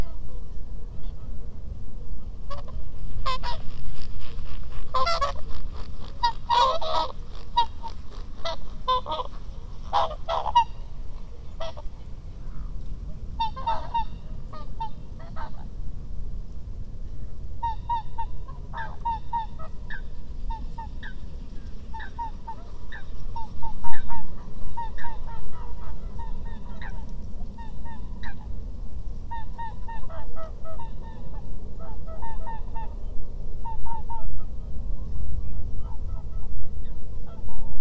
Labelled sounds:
Whooper Swan (Cygnus cygnus)
- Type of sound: call, flight call
- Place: Tacumshin Lake (East End), County Wexford, Ireland
- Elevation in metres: 0
- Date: 2023-03-05 06:00
- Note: Several flying over mike. Prolonged